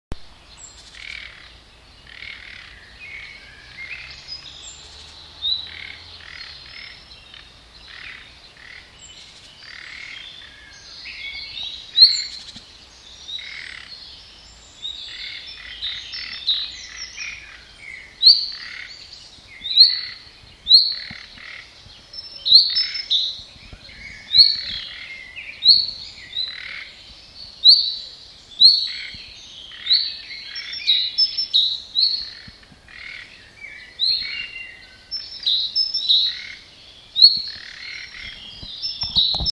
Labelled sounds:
Common Nightingale (Luscinia megarhynchos)
- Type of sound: alarm call, call
- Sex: female, male
- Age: juvenile
- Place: Gmina Jastków (near Snopków), lubelski, Lublin Voivodeship, Poland
- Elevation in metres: 190
- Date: 2013-06-15 09:00
- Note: Breeding pair with youngsters few days after leaving the nest.Outside of a regular breeding range